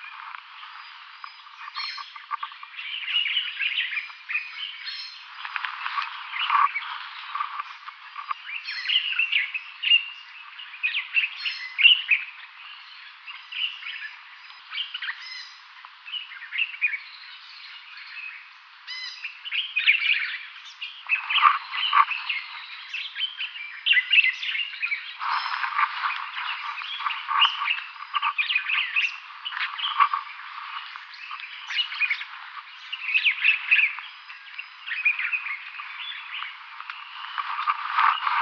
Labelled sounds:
Dark-capped Bulbul (Pycnonotus tricolor)
- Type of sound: call